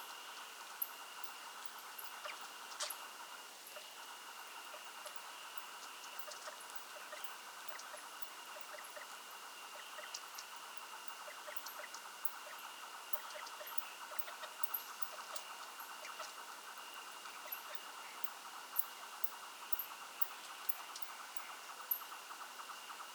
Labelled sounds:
Griffon Vulture (Gyps fulvus)
- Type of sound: call